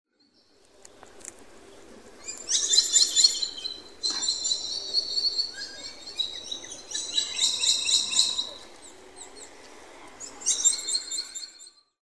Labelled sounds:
Carib Grackle (Quiscalus lugubris)
- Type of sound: call
- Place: Plaza de Bolívar Salento (near Salento), Salento, Quindío, Colombia
- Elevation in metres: 2000
- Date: 2023-07-29 05:30